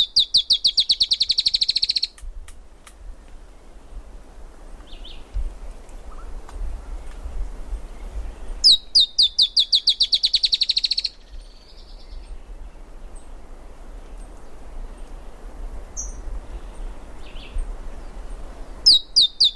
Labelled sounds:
Dusky-tailed Antbird (Drymophila malura)
- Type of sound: song